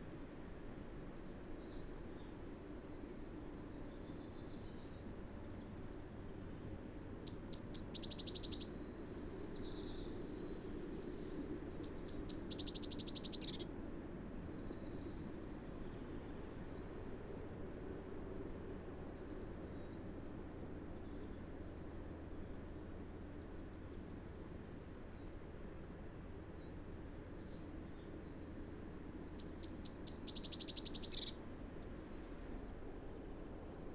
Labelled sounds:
Eurasian Blue Tit (Cyanistes caeruleus)
- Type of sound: call